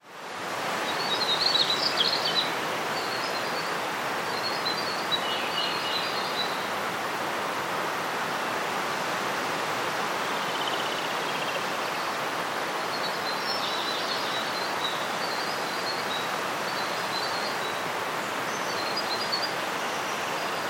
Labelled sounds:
Mugimaki Flycatcher (Ficedula mugimaki)
- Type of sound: song
- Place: Road to Teplie Ozera, Irkutsk Oblast, Russian Federation
- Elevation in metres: 480
- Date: 2019-06-02 05:00